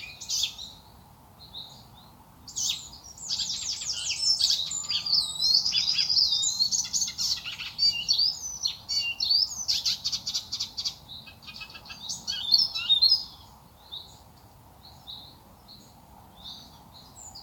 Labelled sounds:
Icterine Warbler (Hippolais icterina)
- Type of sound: song